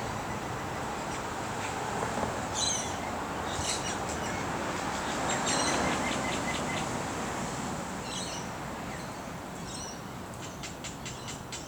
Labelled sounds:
Common Myna (Acridotheres tristis)